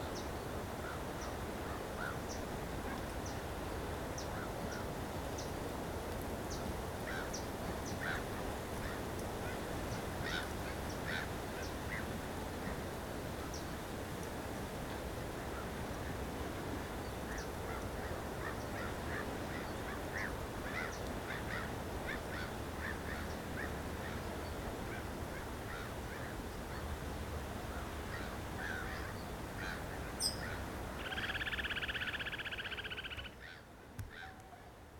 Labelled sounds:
Grey-headed Gull (Chroicocephalus cirrocephalus)
- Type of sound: flight call